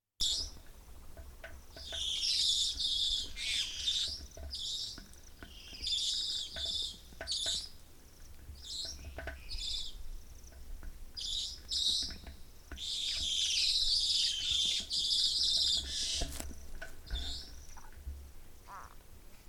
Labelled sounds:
Senegal Parrot (Poicephalus senegalus)
- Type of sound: call
- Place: Kordiabe, Dangme West, Greater Accra Region, Ghana
- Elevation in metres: 80
- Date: 2001-01-12 10:30
- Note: Probably filtered for noise. No exact coordinates (within Shai Hill NP). Coracias cyanogaster calls a soft "kwak" towards the end